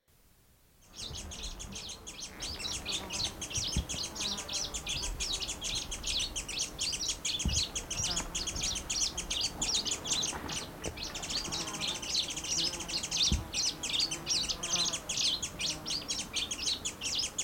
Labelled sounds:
Santa Marta Warbler (Myiothlypis basilica)
- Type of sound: dueto
- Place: PNN Sierra Nevada de Santa Marta, Santa Marta, Magdalena, Colombia
- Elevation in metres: 2600
- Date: 2003-05-17